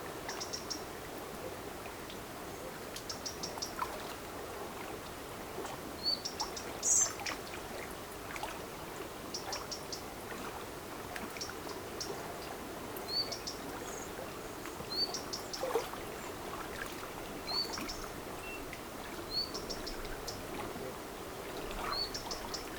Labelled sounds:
Common Redstart (Phoenicurus phoenicurus)
- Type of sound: call